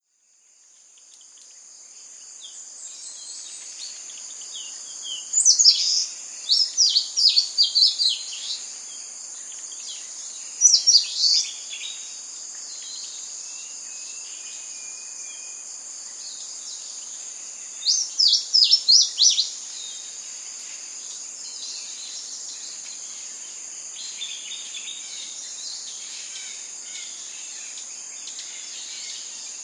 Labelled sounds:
Eastern Crowned Warbler (Phylloscopus coronatus)
- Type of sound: song
- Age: adult
- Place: Central Catchment Nature Reserve, Singapore
- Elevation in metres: 60
- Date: 2020-03-02 08:00